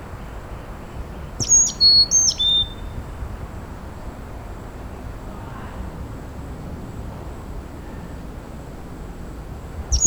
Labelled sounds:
Carolina Chickadee (Poecile carolinensis)
- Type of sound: song